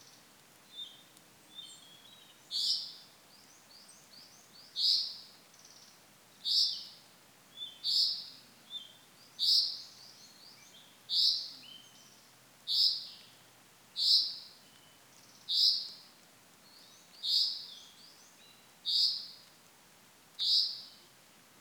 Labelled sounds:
Common Chaffinch (Fringilla coelebs)